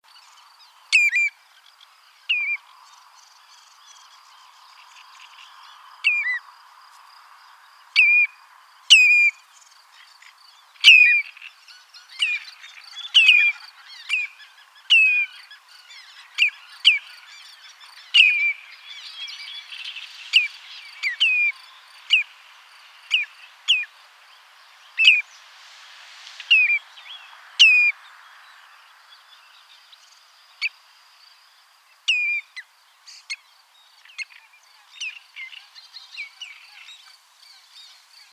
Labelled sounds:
Common Redshank (Tringa totanus)
- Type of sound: alarm call, flight call
- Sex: female, male
- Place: Gmina Somianka (near Popowo Kościelne), Wyszków County, Masovian Voivodeship, Poland
- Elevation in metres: 80
- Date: 2014-05-25 18:27
- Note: In the presence of pull In 0:11 0:12 0:14 0:20 ..... bird looks and call like female